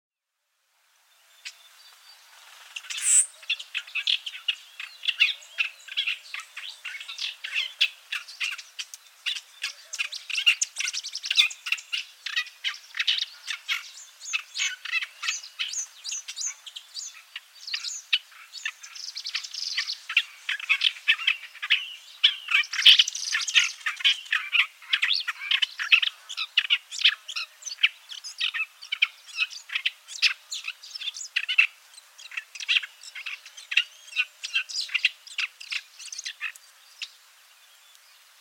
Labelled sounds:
Olive-tree Warbler (Hippolais olivetorum)
- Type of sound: song
- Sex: male
- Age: adult
- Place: Kuilput Farm, SE of De Brug, Kopanong Local Municipality (near Bloukop), Xhariep District Municipality, Free State, South Africa
- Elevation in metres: 1300
- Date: 2009-01-31 07:30
- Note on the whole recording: Male singing (same individual as XC819385) from dense thornveld thicket along stream. Limited editing using high pass filter